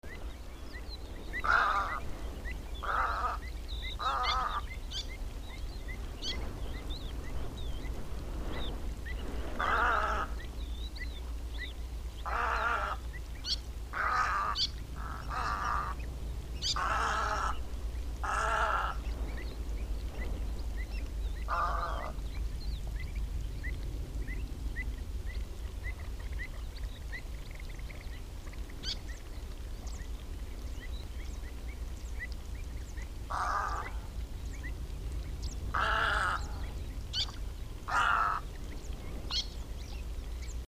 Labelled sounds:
Little Egret (Egretta garzetta)
- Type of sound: call
- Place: salinas de bonanza, sanlúcar de barrameda, cádiz, andalucía, Spain
- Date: 2016-06-18